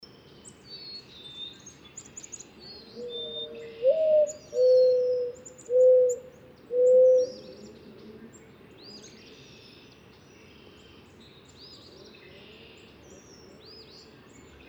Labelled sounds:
Mourning Dove (Zenaida macroura)
- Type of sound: call, song
- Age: adult
- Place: Beaver Brook Great Meadow, Hollis, Hillsborough County, New Hampshire, United States
- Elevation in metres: 60
- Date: 2021-04-04 08:00